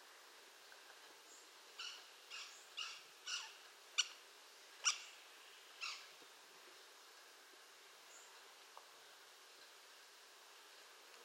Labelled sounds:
Eared Quetzal (Euptilotis neoxenus)